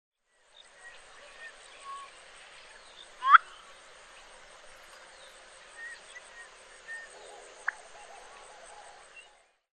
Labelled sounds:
Black-bellied Bustard (Lissotis melanogaster)
- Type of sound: call
- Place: North gate area Murchison falls NP, Uganda
- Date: 2022-06-15 17:30